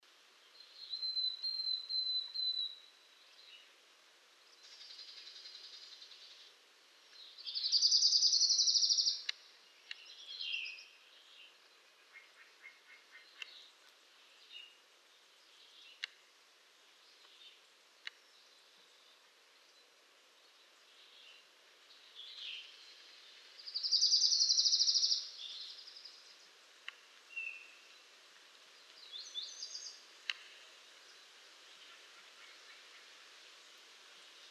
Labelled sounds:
Northern Beardless Tyrannulet (Camptostoma imberbe)
- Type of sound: call
- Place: San Bernardino National Wildlife Refuge, Cochise County, Arizona, United States
- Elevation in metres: 1100
- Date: 2015-05-17 09:28